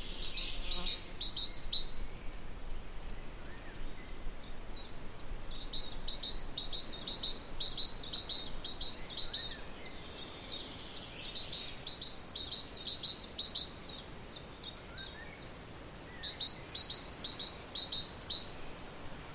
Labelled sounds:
Great Tit (Parus major)
- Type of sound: song